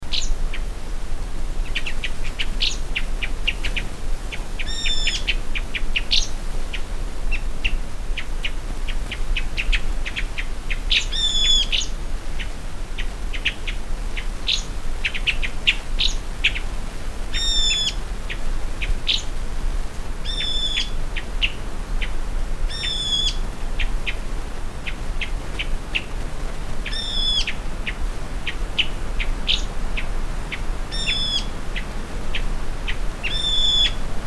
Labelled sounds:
Malagasy Bulbul (Hypsipetes madagascariensis)
- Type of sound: call, song
- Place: Northeast Montagne des Français, Madagascar
- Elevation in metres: 140
- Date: 2021-06-22 09:50
- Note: Classic, typical vocalizations of one of Madagascar's most common birds